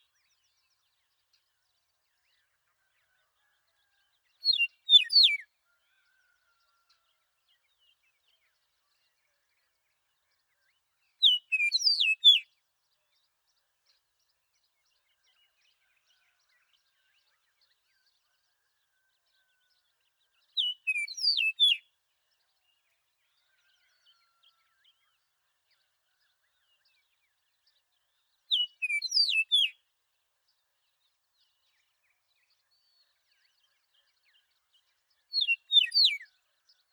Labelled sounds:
Eastern Meadowlark (Sturnella magna)
- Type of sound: song